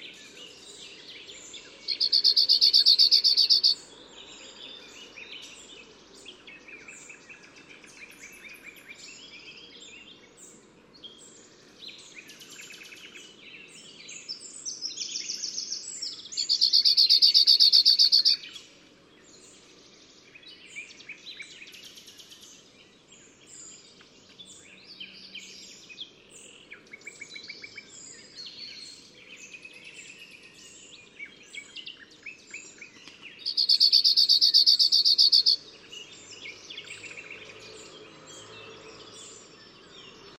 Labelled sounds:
Cirl Bunting (Emberiza cirlus)
- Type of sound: song